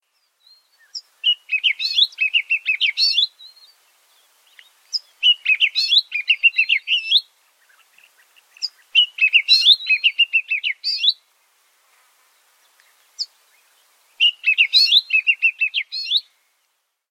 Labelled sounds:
White-browed Scrub Robin (Cercotrichas leucophrys)
- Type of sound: song
- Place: Tharfield (near Port Alfred), Eastern Cape, South Africa
- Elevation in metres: 20
- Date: 2021-10-21 06:25
- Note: Singing from within roadside scrub